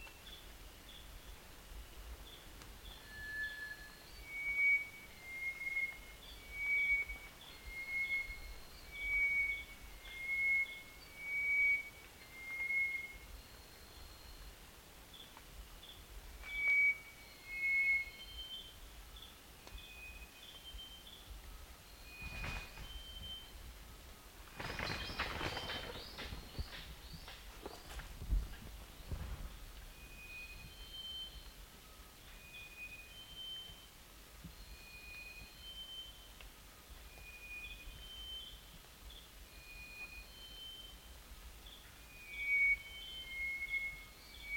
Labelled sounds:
Chestnut-breasted Wren (Cyphorhinus thoracicus)
- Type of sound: song